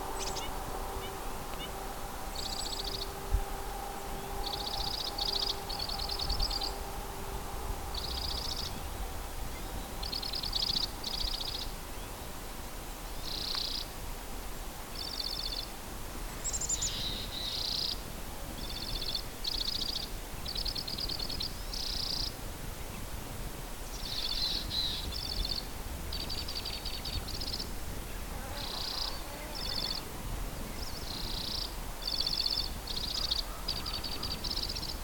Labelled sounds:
Two-barred Crossbill (Loxia leucoptera)